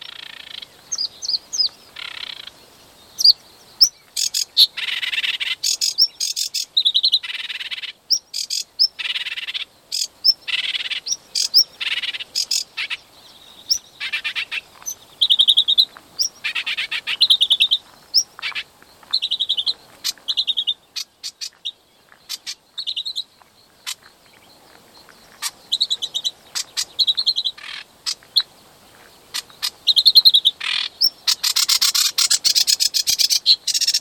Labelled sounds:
Sedge Warbler (Acrocephalus schoenobaenus)
- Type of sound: song